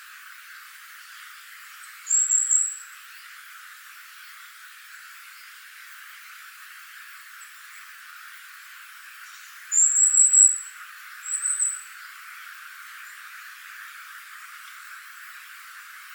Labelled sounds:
Goldcrest (Regulus regulus)
- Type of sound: call